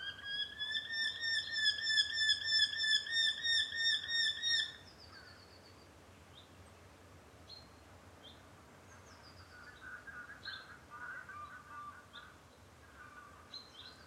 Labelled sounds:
Eurasian Hobby (Falco subbuteo)